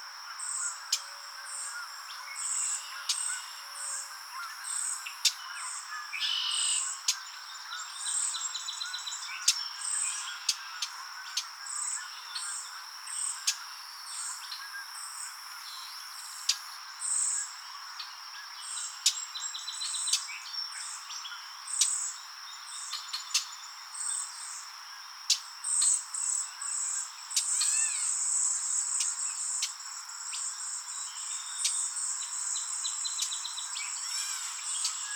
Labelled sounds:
Cedar Waxwing (Bombycilla cedrorum)
- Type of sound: begging call